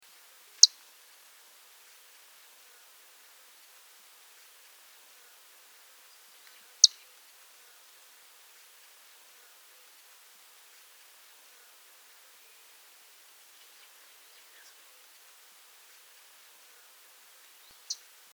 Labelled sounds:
Piura Chat-Tyrant (Ochthoeca piurae)
- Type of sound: call
- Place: San Damian, Ancash, Peru
- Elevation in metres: 1500
- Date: 2010-01-26 11:00